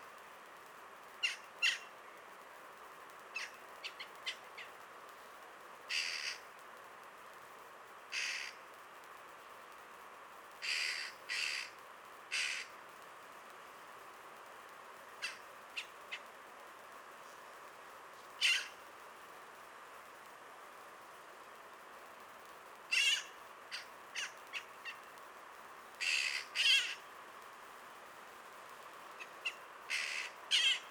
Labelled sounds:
Western Jackdaw (Coloeus monedula)
- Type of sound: call